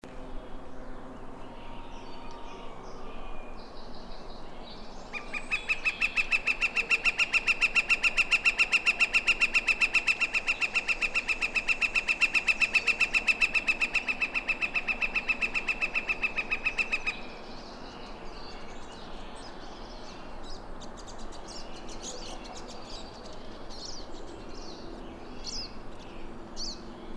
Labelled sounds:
Northern Flicker (Colaptes auratus)
- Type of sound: song
- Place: Swan Lake, Victoria, Vancouver Island, BC, Canada
- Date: 2013-04-14 08:38